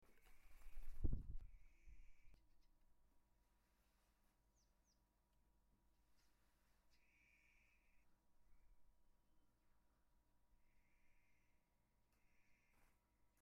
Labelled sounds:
Paradise Riflebird (Ptiloris paradiseus)
- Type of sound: call
- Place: O'Reilly's Rainforest Retreat, Lamington National Park, Queensland, Australia
- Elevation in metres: 900
- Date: 2016-12-23 16:00
- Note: Three calls from a bird in forest next to the resort. Recorded on a digital recorder with several Crimson Rosella nearby waiting to be fed. The recording has been edited to remove to most of heir noises